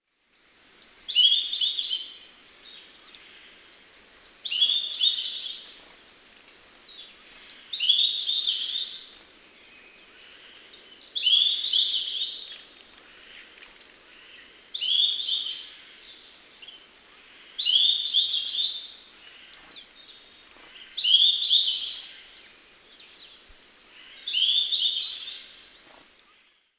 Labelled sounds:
White-browed Bush Robin (Tarsiger indicus)
- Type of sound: song
- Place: Sindhupalchok (near Helambu), Bagmati, Central Region, Nepal
- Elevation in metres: 3500
- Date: 2013-03-10 09:00